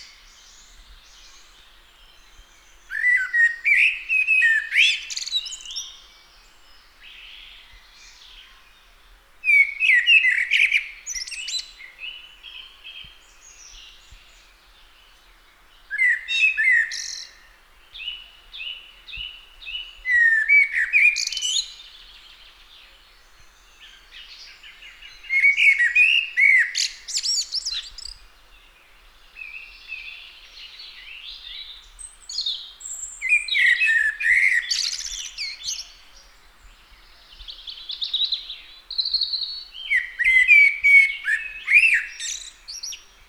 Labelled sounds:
Common Blackbird (Turdus merula)
- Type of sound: song